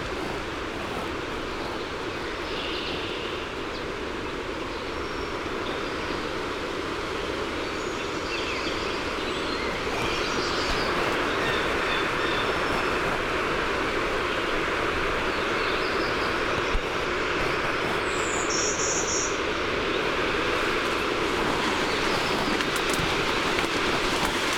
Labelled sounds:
Golden-winged Warbler (Vermivora chrysoptera)
- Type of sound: song